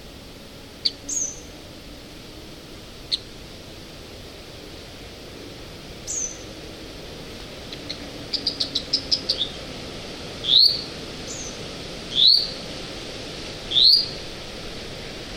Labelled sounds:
Yellow-olive Flatbill (Tolmomyias sulphurescens)
- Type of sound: song